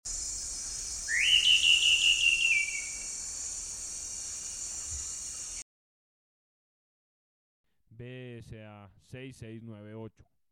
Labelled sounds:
Lawrence's Thrush (Turdus lawrencii)
- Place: PNN Chiribiquete, cunaré- Amú, Colombia
- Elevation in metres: 350
- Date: 2001-01-02